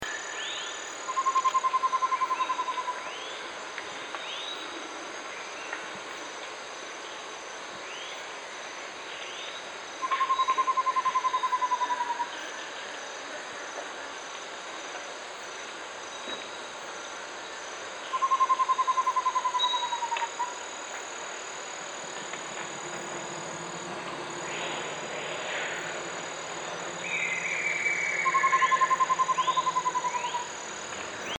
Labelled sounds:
Amazonian Pygmy Owl (Glaucidium hardyi)
- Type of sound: song
- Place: Cristalino Jungle Lodge, MT, Brazil
- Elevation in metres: 260
- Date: 2003-04-05 17:42
- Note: From tower - terra firme forest - 30 m above ground